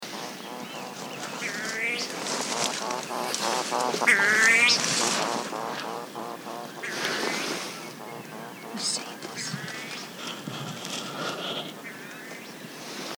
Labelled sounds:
New Guinea Woodcock (Scolopax rosenbergii)
- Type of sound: flight call, song
- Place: Papua Barat, top of Baliem Valley, Lake Habbema trek, Indonesia
- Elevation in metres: 3300
- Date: 2013-07-22 18:00